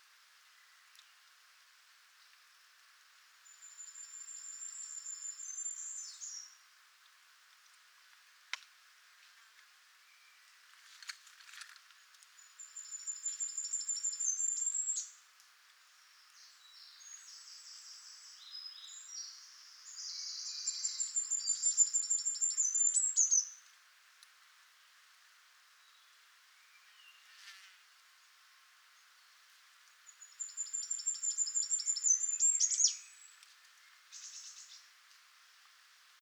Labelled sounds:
Common Firecrest (Regulus ignicapilla)
- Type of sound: song